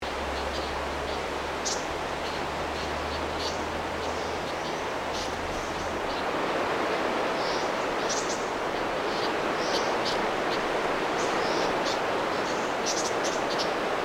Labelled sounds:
Nepal Fulvetta (Alcippe nipalensis)
- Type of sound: song
- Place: Arunachal Pradesh, India
- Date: 2009-02-09